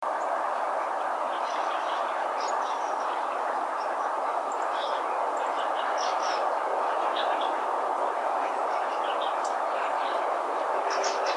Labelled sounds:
Fieldfare (Turdus pilaris)
- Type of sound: call
- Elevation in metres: 500
- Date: 2016-10-29 17:30